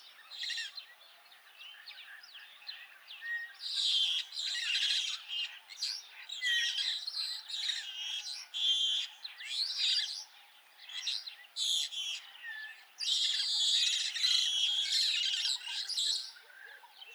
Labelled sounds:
Senegal Parrot (Poicephalus senegalus)
- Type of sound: call